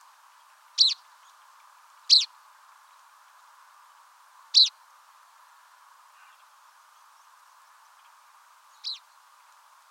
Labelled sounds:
Richard's Pipit (Anthus richardi)
- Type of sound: flight call
- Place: Marignane, Bouches-du-Rhône, Provence-Alpes-Côte d'Azur, France
- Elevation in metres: 0
- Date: 2018-11-29 12:30